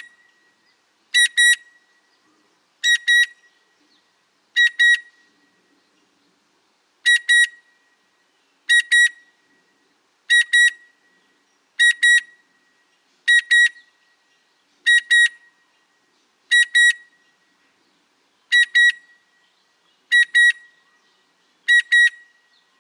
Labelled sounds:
Chestnut-winged Cuckoo (Clamator coromandus)